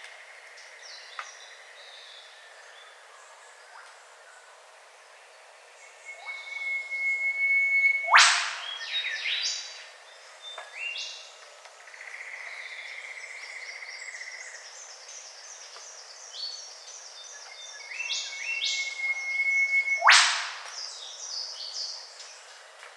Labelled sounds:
Eastern Whipbird (Psophodes olivaceus)